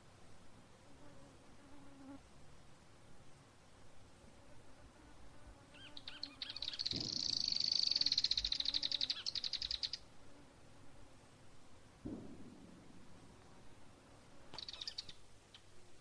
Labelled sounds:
Great Spinetail (Synallaxis hypochondriaca)